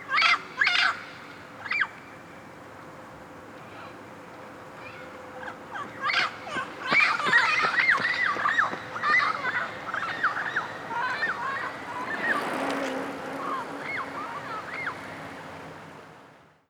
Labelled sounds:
Yellow-headed Amazon (Amazona oratrix)
- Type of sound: call